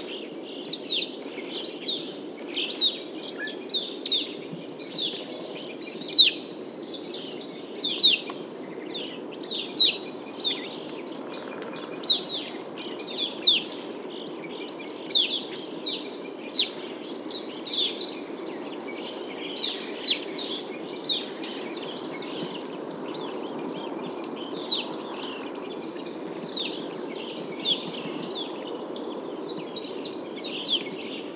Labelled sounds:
Evening Grosbeak (Hesperiphona vespertina)